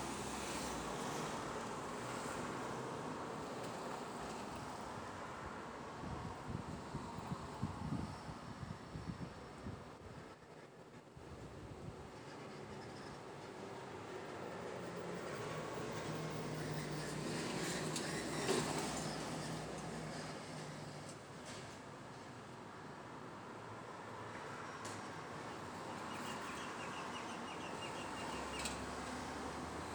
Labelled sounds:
Common Myna (Acridotheres tristis)
- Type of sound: song